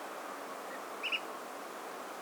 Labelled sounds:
Eurasian Oystercatcher (Haematopus ostralegus)
- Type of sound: call, flight call, nocturnal flight call
- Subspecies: ostralegus
- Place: Knott End-on-Sea, Fylde, Lancashire, England, United Kingdom
- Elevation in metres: 0
- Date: 2020-04-06 22:31